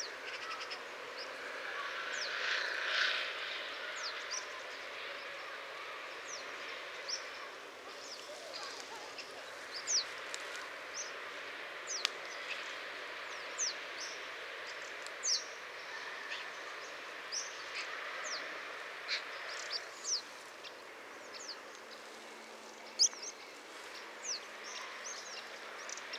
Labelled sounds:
Common Reed Bunting (Emberiza schoeniclus)
- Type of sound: call